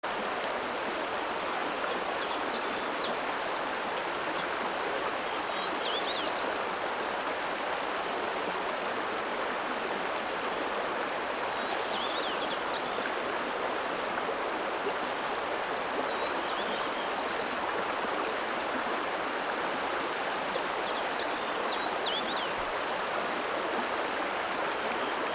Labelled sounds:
Siberian Accentor (Prunella montanella)
- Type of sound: song
- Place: Momskiy Natsional'nyy Ulus, Sakha Republic, Russian Federation
- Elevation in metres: 500
- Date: 2021-06-14 08:30